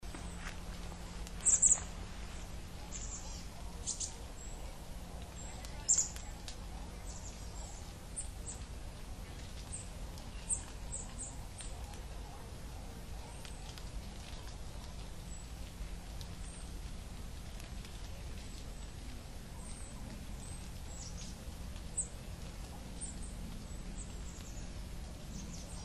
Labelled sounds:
Chestnut-backed Chickadee (Poecile rufescens)
- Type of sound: call
- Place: Rocky Point Bird Observatory, Metchosin, Vancouver Island, BC, Canada
- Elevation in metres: 0
- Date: 2011-09-24 08:00
- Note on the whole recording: Calls from foraging flock; Golden-crowned Kinglet calls prominent as well